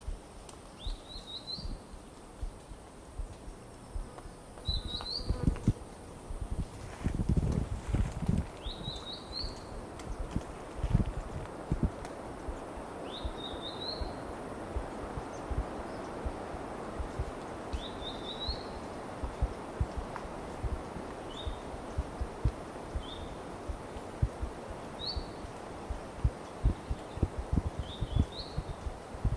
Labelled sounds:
Grey-headed Canary-flycatcher (Culicicapa ceylonensis)
- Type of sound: song
- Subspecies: antioxantha
- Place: Tamblingan, Kabupaten Buleleng, Bali, Indonesia
- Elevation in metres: 1300
- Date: 2018-10-06 09:00